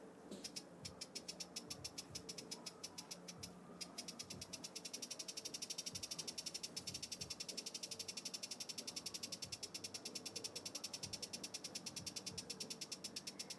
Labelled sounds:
Broad-billed Hummingbird (Cynanthus latirostris)
- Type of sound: call
- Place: Santa María Ahuacatitlán, Cuernavaca, Morelos, Mexico
- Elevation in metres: 2000
- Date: 2015-12-27 16:30
- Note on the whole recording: Male perched in a stem of a withered Vitis tiliifolia that grew up at an old Wigandia urens shrub. Wigandia is in flowering and the hummingbird has taken possession of the shrub. Height of bird from ground: 2 m. Other flowering plants at nearness: Bougainvillea shrub. Old garden in a suburban neighborhood, near to pine-oak forest. Sound recorded with built-in microphones of Sony PCM-M10 recorder. Distance of recorder from sound source: 2 meters. Filtered to reduce noise with Audacity sound editor